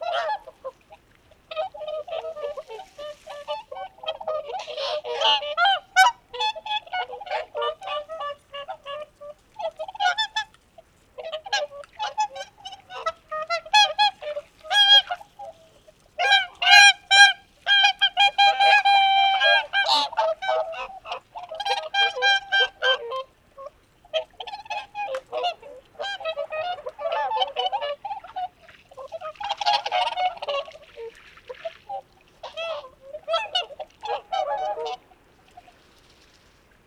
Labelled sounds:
Whooper Swan (Cygnus cygnus)
- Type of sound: call